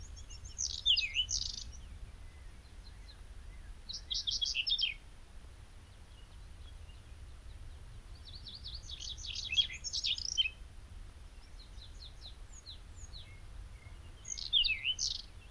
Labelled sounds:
Whinchat (Saxicola rubetra)
- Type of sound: song
- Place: Trento, Provincia di Trento, Trentino-Alto Adige, Italy
- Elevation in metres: 1600
- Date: 2018-06-03 08:15